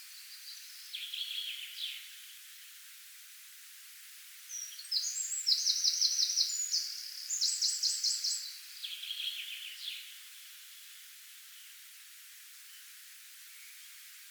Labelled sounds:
Eurasian Wren (Troglodytes troglodytes)
- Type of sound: song